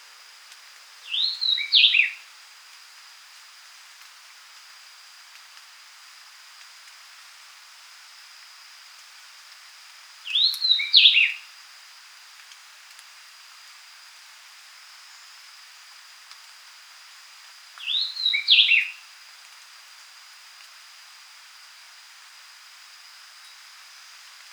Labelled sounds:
Speckle-breasted Wren (Pheugopedius sclateri)
- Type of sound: song